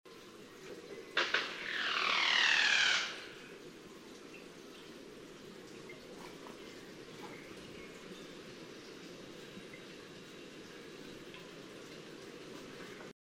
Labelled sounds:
Highland Guan (Penelopina nigra)
- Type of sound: call, flight display
- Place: Campamento El Triunfo, Chiapas, Mexico
- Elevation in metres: 1900
- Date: 2015-03-24 11:31
- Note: not seen, one presumed display flight